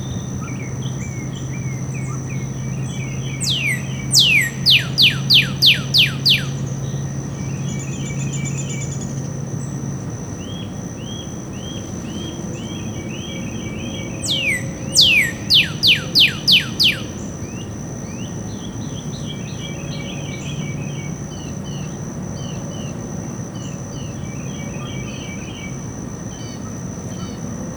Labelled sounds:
Northern Cardinal (Cardinalis cardinalis)
- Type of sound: call